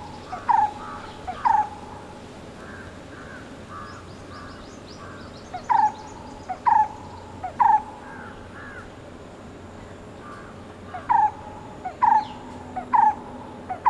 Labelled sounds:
Brown-headed Barbet (Psilopogon zeylanicus)